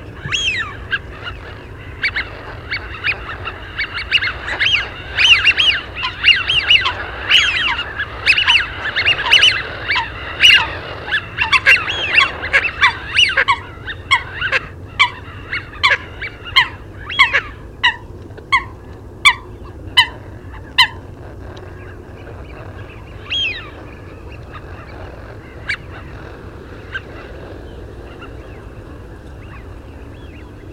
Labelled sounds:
Eurasian Wigeon (Mareca penelope)
- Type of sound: call